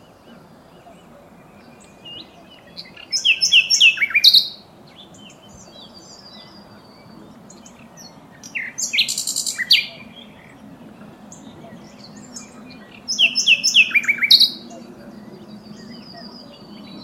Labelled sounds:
Common Nightingale (Luscinia megarhynchos)
- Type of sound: song